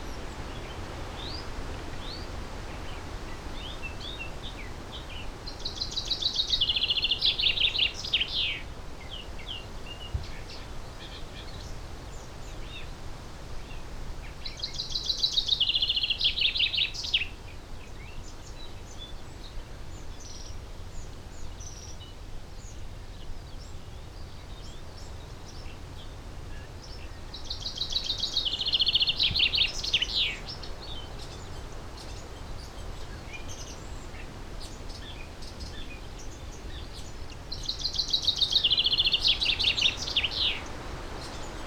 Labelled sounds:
Common Chaffinch (Fringilla coelebs)
- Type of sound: song